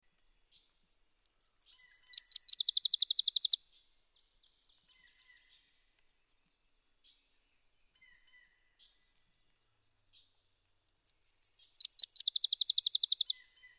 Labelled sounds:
Tennessee Warbler (Leiothlypis peregrina)
- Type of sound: song
- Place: Beardsley Brook Road, Aroostook Co., Maine, United States
- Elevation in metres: 230
- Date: 2011-05-29 08:00